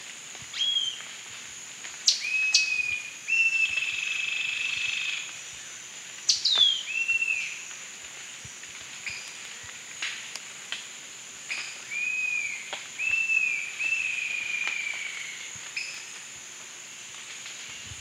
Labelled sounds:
Yellow-billed Jacamar (Galbula albirostris)
- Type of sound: song
- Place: km 88 area, Bolivar, Venezuela
- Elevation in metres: 100
- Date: 2002-07-25 08:30
- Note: ID certainty 100%. (Archiv. tape 152 side B track 16 seq. A)